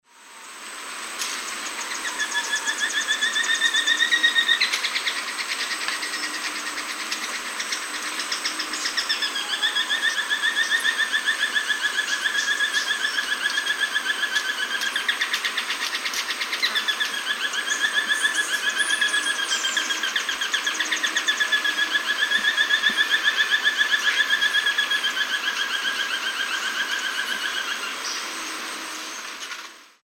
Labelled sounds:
Black-striped Woodcreeper (Xiphorhynchus lachrymosus)
- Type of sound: song
- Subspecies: lachrymosus
- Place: Esmeraldas: Playa de Oro, village and vicinity, Río Santiago, Ecuador
- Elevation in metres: 60
- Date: 1996-08-25